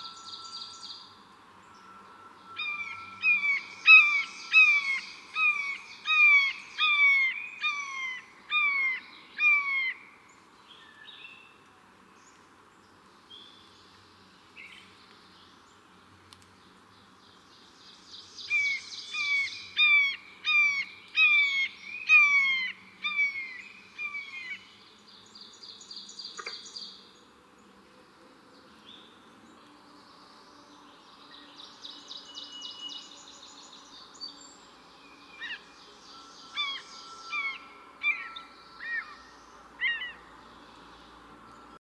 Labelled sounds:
Red-shouldered Hawk (Buteo lineatus)
- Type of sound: call